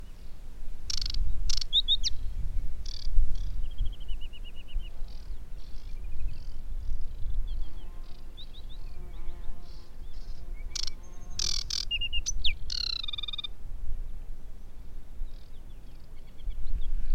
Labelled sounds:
Aquatic Warbler (Acrocephalus paludicola)
- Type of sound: song
- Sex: male
- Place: Lawki Swamp, Biebrzanski NP, Gmina Trzcianne (near Stójka), moniecki, podlaskie, Poland
- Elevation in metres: 100
- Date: 2018-06-19 12:00